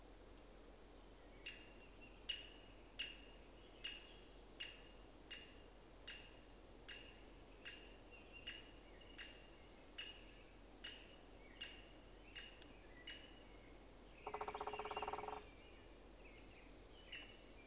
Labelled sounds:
American Three-toed Woodpecker (Picoides dorsalis)
- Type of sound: call, drumming
- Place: Canyon, Yukon, Canada
- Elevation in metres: 700
- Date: 2021-05-28 05:00